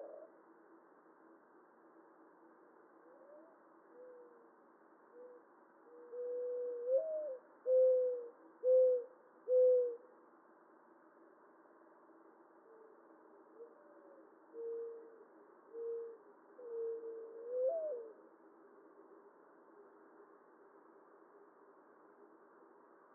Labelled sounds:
Mourning Dove (Zenaida macroura)